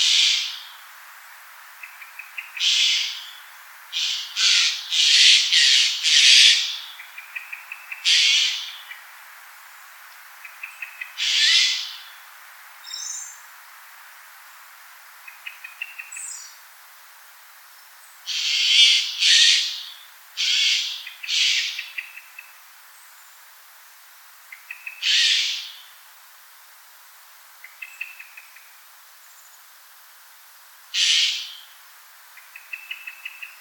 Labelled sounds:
Eurasian Jay (Garrulus glandarius)
- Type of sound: call